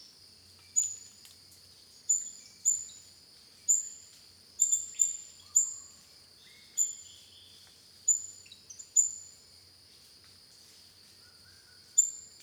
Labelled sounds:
Rufous Fantail (Rhipidura rufifrons)
- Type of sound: call